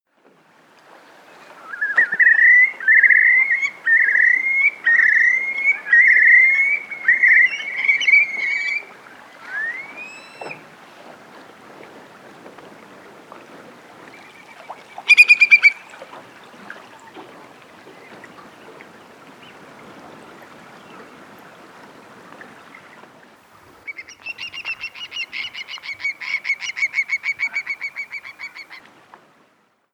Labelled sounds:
Eurasian Whimbrel (Numenius phaeopus)
- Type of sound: call, flight call
- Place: Iwik, Mauritania
- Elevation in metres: 0
- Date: 2017-01-27 18:20
- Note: territorial bird chasing all other Whimrels away.. this was his/her feeding area!